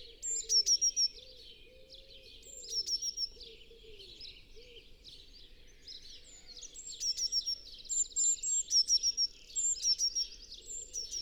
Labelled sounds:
Eurasian Blue Tit (Cyanistes caeruleus)
- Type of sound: call